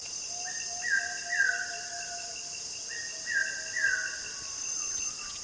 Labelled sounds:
Olive Long-tailed Cuckoo (Cercococcyx olivinus)
- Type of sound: call
- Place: Walk into 'Abrafo forest'. From track W of R82. Near Odumase Abrafo. Near Kakum NP, Twifo, Central, Ghana
- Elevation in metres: 190
- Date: 2017-11-25 16:41
- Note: Short three-note call